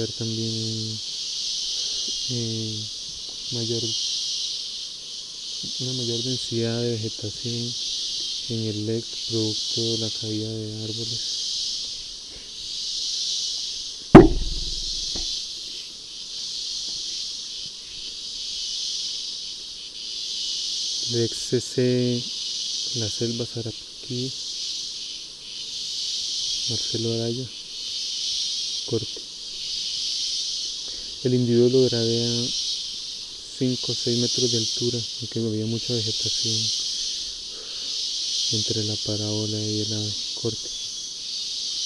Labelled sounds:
Long-billed Hermit (Phaethornis longirostris)
- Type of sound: song